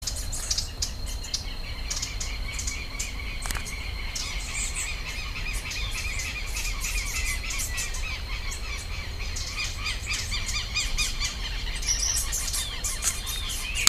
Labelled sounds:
Southern Lapwing (Vanellus chilensis)
- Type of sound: song
- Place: Iporá, State of Goiás, Brazil
- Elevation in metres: 600
- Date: 2022-09-24 06:45
- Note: Edge of "mata-gatos" creek in the Royal Road